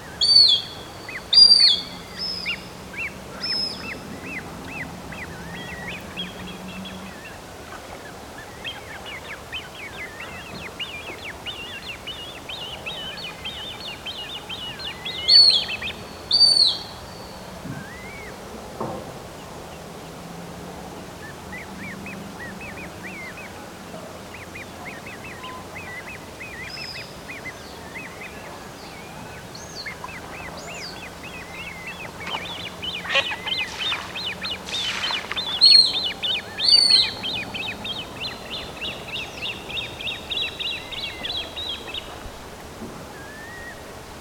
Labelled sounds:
Western Marsh Harrier (Circus aeruginosus)